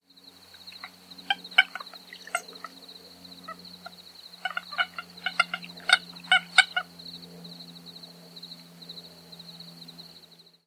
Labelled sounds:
Common Gallinule (Gallinula galeata)
- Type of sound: call
- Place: Vendel Road, Salton Sea NWR, Brawley, Imperial County, California, United States
- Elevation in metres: -70
- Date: 2014-04-03 20:15